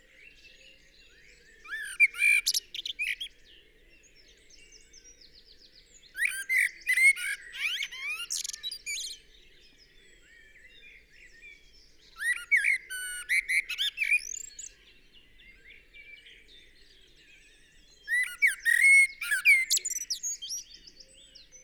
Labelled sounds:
Common Blackbird (Turdus merula)
- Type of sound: song